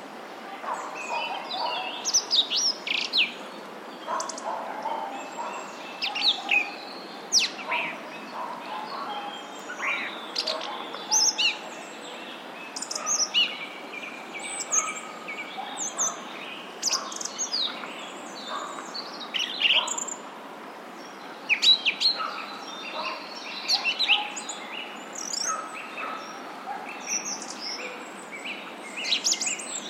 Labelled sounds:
Song Thrush (Turdus philomelos)
- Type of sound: song